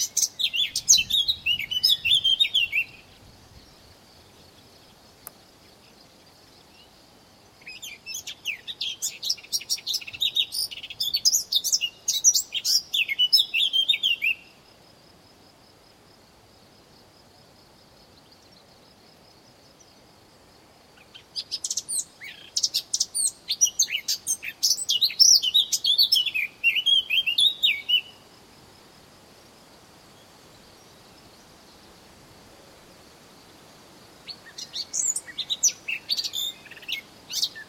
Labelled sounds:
Eurasian Blackcap (Sylvia atricapilla)
- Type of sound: song